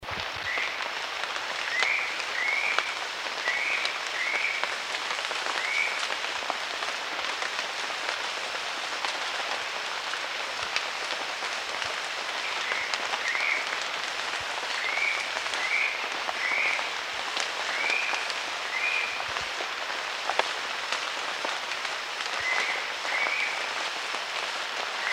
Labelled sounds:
Cryptic Treehunter (Cichlocolaptes mazarbarnetti)
- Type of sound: call
- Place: Estação Ecológica de Murici, Murici, Alagoas, Brazil
- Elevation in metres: 600
- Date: 2007-04-19 07:50
- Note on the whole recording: DCB 577-1A